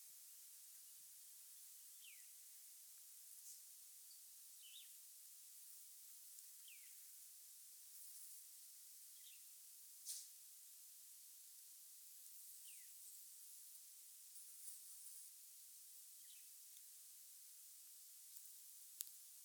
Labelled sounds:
Plumbeous Vireo (Vireo plumbeus)
- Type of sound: song
- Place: Mount Charleston, Clark County, Nevada, United States
- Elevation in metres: 2000
- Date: 2023-06-04 06:30